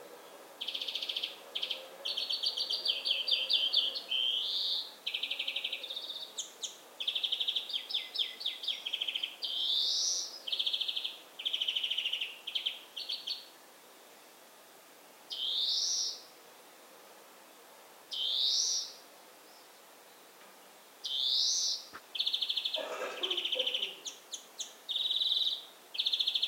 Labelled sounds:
European Greenfinch (Chloris chloris)
- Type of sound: song